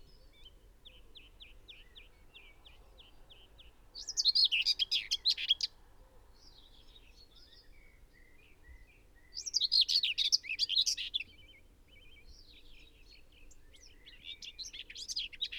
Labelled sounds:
Common Whitethroat (Curruca communis)
- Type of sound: song